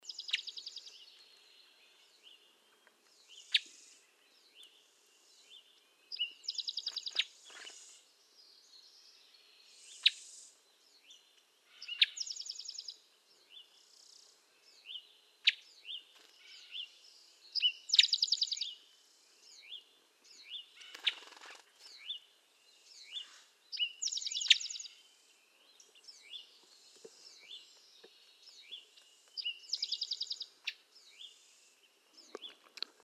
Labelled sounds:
Hepatic Tanager (Piranga hepatica)
- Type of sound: call
- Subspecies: hepatica
- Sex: female
- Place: Mesa El Campanero, Yécora, Sonora, Mexico
- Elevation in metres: 2100
- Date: 2018-07-28 06:00